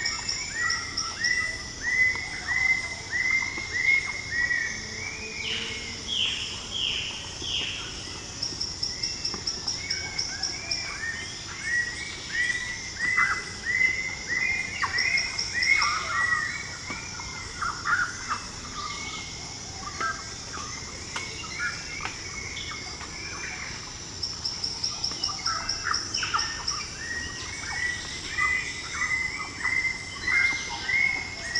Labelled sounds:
White-eyed Attila (Attila bolivianus)
- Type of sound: song